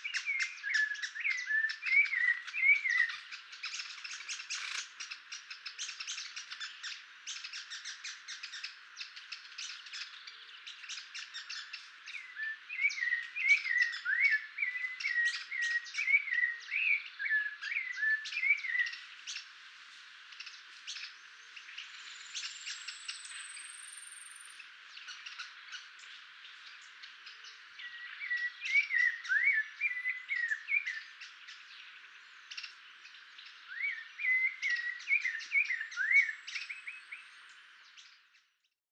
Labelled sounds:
Rufous-bellied Thrush (Turdus rufiventris)
- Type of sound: song